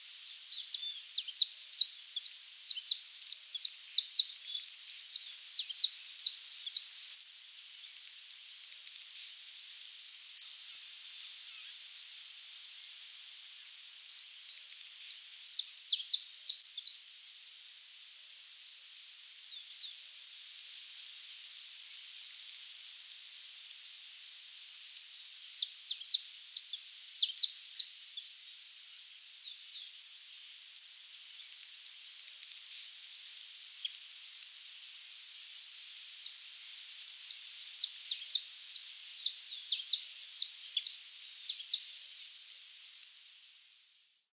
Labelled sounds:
Blue-and-yellow Tanager (Rauenia bonariensis)
- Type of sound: song